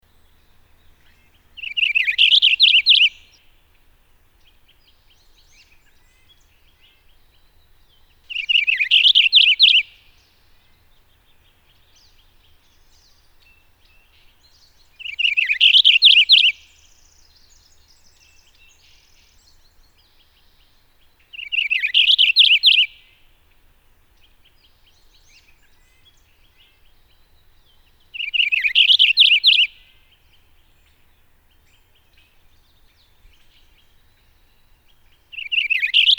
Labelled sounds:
Purple Finch (Haemorhous purpureus)
- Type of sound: song
- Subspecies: californicus
- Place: Samish Island, Skagit Co., Washington, United States
- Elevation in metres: 20
- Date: 2011-04-22 07:10
- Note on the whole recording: natural vocalization; from an adult male plumaged bird sitting on the top of a tall conifer